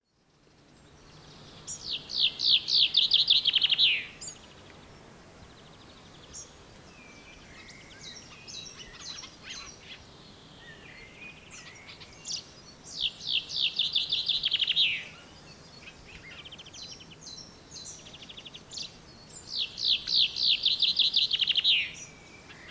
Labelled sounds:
Common Chaffinch (Fringilla coelebs)
- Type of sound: call, song
- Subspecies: spodiogenys
- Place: Tinja, Gouvernorat de Bizerte, Tunisia
- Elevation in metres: 40
- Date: 2015-05-12 09:30